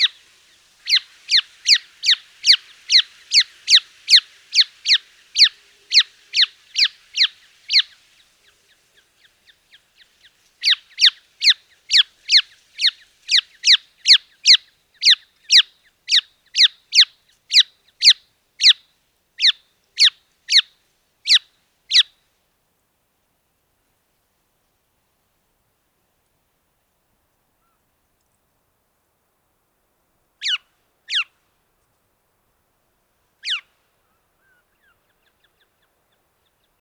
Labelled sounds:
Yellow-plumed Honeyeater (Ptilotula ornata)
- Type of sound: call